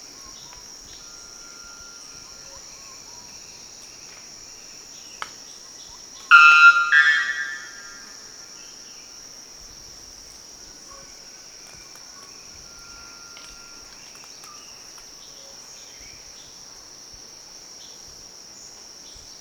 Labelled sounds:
White Bellbird (Procnias albus)
- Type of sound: lekking bird